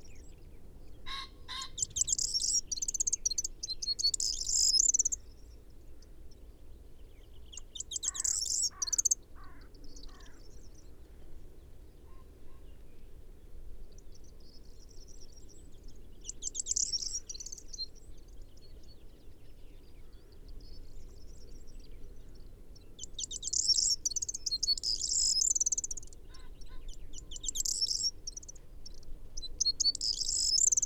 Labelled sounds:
Corn Bunting (Emberiza calandra)
- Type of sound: song